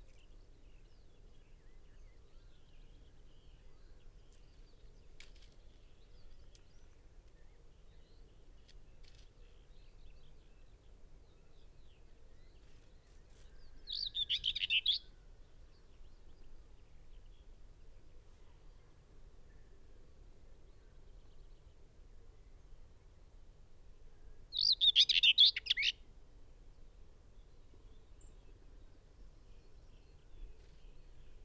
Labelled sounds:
Common Whitethroat (Curruca communis)
- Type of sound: song